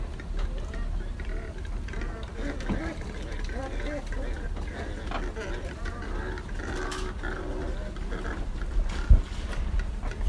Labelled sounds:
Double-crested Cormorant (Nannopterum auritum)
- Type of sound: call
- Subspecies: auritus
- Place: Westerly Marina, Ossining, New York, United States
- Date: 2020-09-15 17:30
- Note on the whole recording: Fewer cormorants here than before, but still quite a number. A much clearer recording with less clatter, taken from a boat tied up at the dock